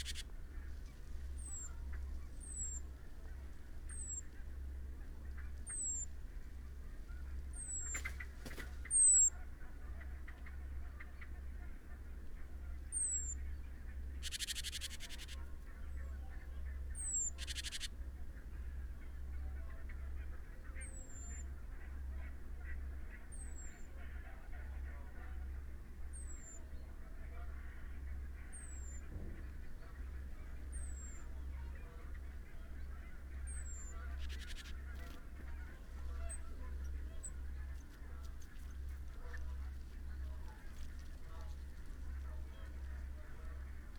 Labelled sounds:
Great Tit (Parus major)
- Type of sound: call
- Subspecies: newtoni
- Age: adult
- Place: Caerlaverock WWT, Dumfriesshire, Scotland, United Kingdom
- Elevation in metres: 10
- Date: 2022-01-31 07:53
- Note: Great tit call ... dpa 4060s in parabolic to MixPre3 ... not edited ... background noise ... zeep call